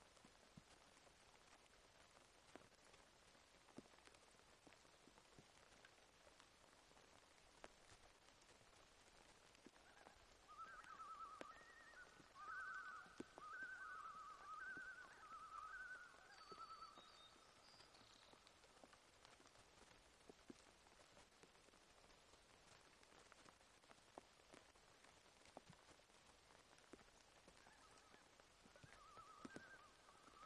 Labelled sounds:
Common Loon (Gavia immer)
- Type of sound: call